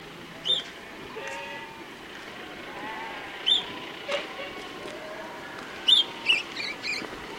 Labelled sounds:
Streaked Rosefinch (Carpodacus rubicilloides)
- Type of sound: call
- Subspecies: rubicilloides
- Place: Hainan Zangzuzizhizhou, Qinghai Sheng, China
- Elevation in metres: 3700
- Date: 2016-06-13 08:30